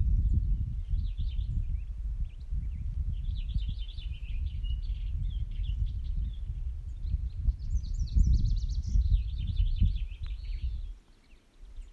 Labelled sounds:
Purple Finch (Haemorhous purpureus)
- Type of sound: song